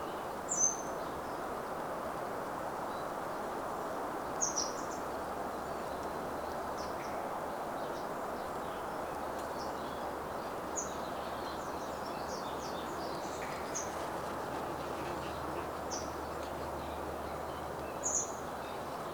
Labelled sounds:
Grey Wagtail (Motacilla cinerea)
- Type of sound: call
- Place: Rechka Mishiha village at Baikal Ringing Station, Tankhoy, Irkutsk, Russian Federation
- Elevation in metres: 461
- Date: 2018-05-27 17:34